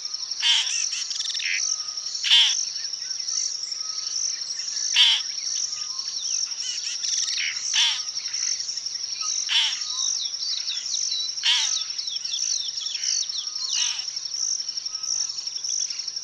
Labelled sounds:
Long-tailed Fiscal (Lanius cabanisi)
- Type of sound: call
- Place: Kilimanjaro Golf and Wildlife Estate, Usa River, Arusha, Tanzania
- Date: 2019-10-28 11:30